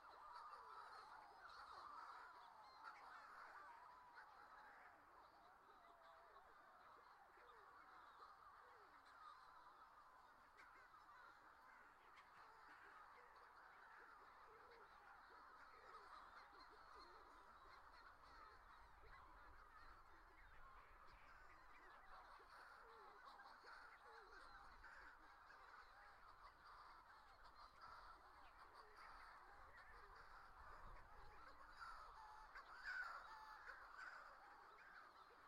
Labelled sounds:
Manx Shearwater (Puffinus puffinus)